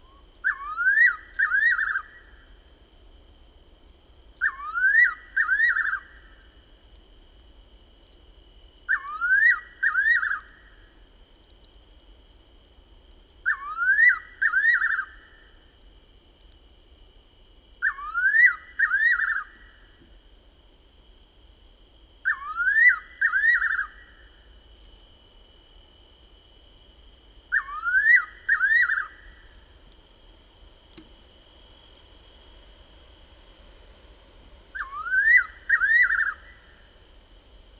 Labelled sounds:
Fiery-necked Nightjar (Caprimulgus pectoralis)
- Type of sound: song